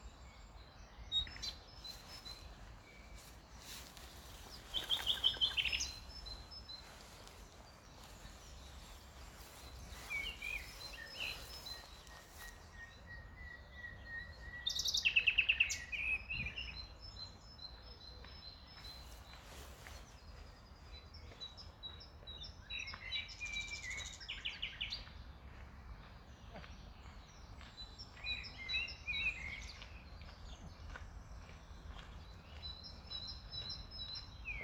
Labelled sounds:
Common Nightingale (Luscinia megarhynchos)
- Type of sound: song
- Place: Uppsala, Uppsala, Uppsala län, Sweden
- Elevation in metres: 30
- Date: 2021-05-14 10:00